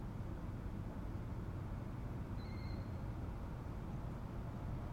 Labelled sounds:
Little Grebe (Tachybaptus ruficollis)
- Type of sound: flight call
- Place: Ottensen/Altona, Hamburg, Germany
- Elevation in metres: 30
- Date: 2022-09-30 01:25